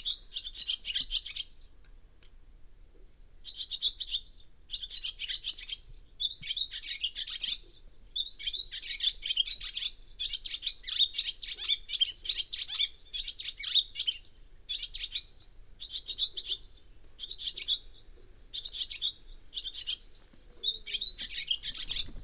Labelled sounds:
Barn Swallow (Hirundo rustica)
- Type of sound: song